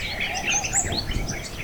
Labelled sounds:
Laughing Dove (Spilopelia senegalensis)
- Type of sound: call
- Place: Kanchipuram, Tamil Nadu, India
- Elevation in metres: 20
- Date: 2019-02-03 07:12